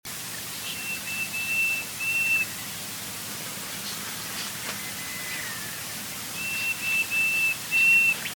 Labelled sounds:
Pied Honeyeater (Certhionyx variegatus)
- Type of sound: song
- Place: Bogada Bore (Jundee Station), Western Australia, Australia
- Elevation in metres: 550
- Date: 2012-04-03 07:02